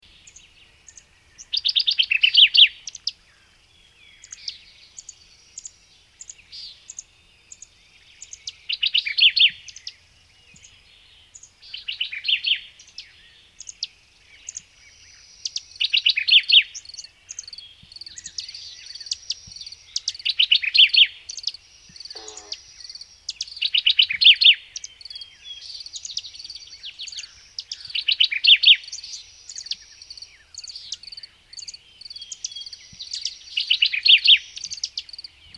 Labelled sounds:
Kirtland's Warbler (Setophaga kirtlandii)
- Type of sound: song
- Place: Stephan Bridge Road, Crawford Co., Michigan, United States
- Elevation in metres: 370
- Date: 2010-06-14 05:45
- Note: alternate song that incorporates two call types, from a bird at mid-height (2m) in a Jack Pine